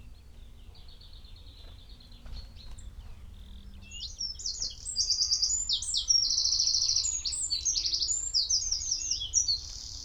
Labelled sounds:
Willow Warbler (Phylloscopus trochilus)